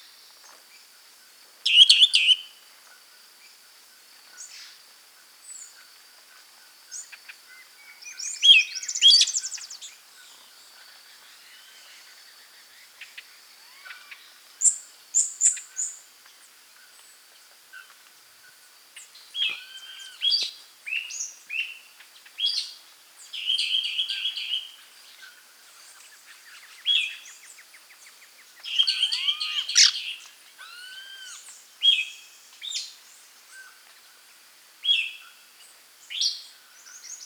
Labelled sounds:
Yellow-legged Thrush (Turdus flavipes)
- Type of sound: song
- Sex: male
- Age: adult
- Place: Bopiranga, Itanhaém, São Paulo, Brazil
- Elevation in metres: 10
- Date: 1994-08-27 10:15
- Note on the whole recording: DCB 051-2